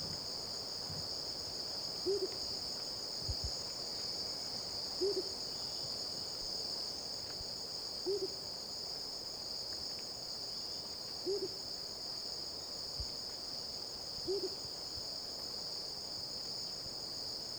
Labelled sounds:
Rufous Motmot (Baryphthengus martii)
- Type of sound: song